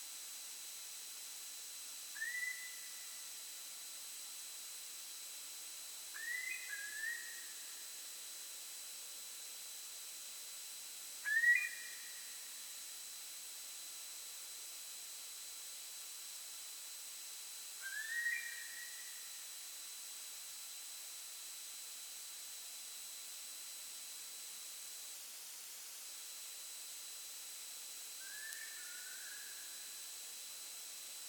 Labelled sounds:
Eurasian Curlew (Numenius arquata)
- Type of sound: nocturnal flight call